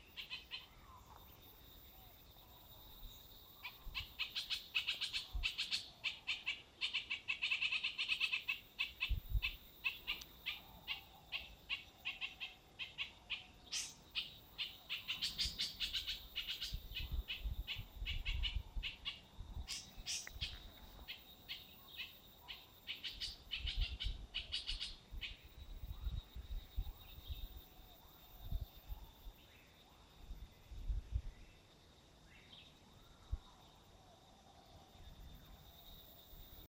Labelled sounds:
Puff-throated Bulbul (Alophoixus pallidus)